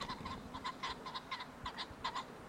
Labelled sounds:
Common Pheasant (Phasianus colchicus)
- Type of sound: call
- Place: Gedser, Kroghage, Denmark
- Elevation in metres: 2
- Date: 2017-11-04 09:31
- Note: Introduced species - though breeding in area. A flock of four birds - fly and call. Volume increase applied